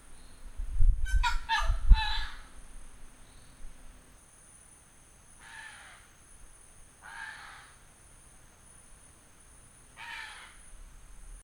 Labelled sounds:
Red-throated Caracara (Ibycter americanus)
- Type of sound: song